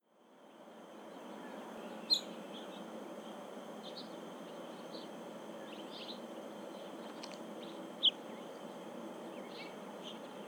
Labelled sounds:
House Finch (Haemorhous mexicanus)
- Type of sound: call
- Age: adult
- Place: Templeton, San Luis Obispo County, California, United States
- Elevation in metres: 260
- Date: 2022-07-16 9:01
- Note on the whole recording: Microphone set up on roof through window ceiling vent, left to record remotely. The Red-shouldered Hawk was my target for this remote set-up, as it had been perching and calling at the roof peak about 10 feet from the mic. Here the HOFI was on the roof; the RSHA in a near by tree. (Sennheiser ME66 shotgun mic, Marantz PMD 661)